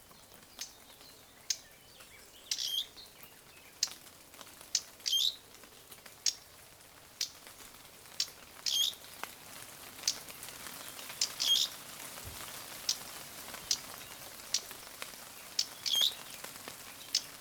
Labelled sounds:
Blyth's Reed Warbler (Acrocephalus dumetorum)
- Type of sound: alarm call